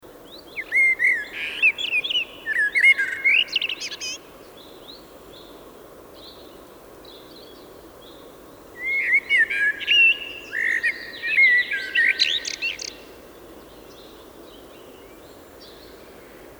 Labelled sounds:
Common Blackbird (Turdus merula)
- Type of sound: song
- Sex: male
- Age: adult
- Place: Stange, Innlandet, Norway
- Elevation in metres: 150
- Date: 2021-05-24 13:55